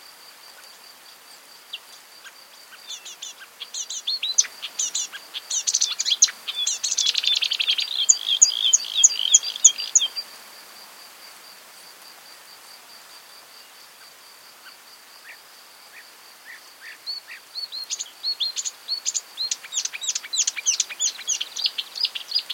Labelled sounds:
Marsh Warbler (Acrocephalus palustris)
- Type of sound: song